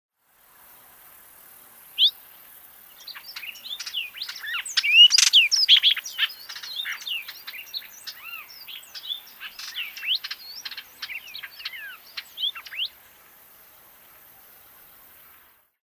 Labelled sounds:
Hooded Oriole (Icterus cucullatus)
- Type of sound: call, song
- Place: Falcon County Park (near Falcon State Park), Starr Co, Texas, United States
- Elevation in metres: 100
- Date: 2015-05-10 16:57
- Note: it quickly moved through area, saw briefly